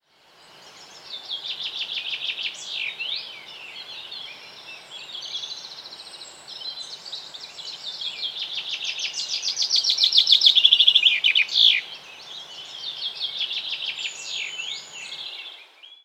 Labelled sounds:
Common Chaffinch (Fringilla coelebs)
- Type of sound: song
- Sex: male
- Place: Gatuzières, Lozère, Occitanie, France
- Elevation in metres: 800
- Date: 2020-06-27 06:30